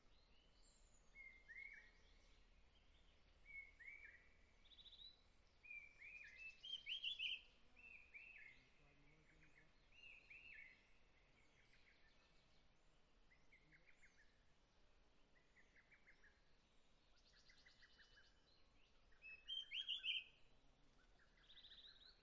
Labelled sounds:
Dusky Fulvetta (Schoeniparus brunneus)
- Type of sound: song